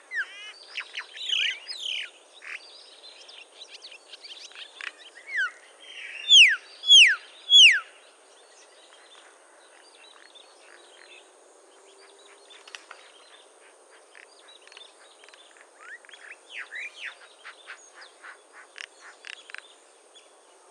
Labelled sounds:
Crested Myna (Acridotheres cristatellus)
- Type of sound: call